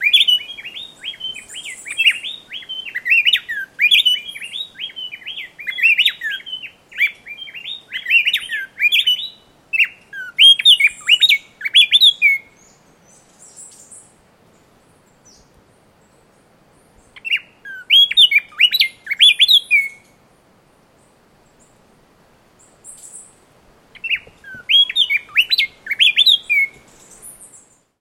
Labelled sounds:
Grey-breasted Wood Wren (Henicorhina leucophrys)
- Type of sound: song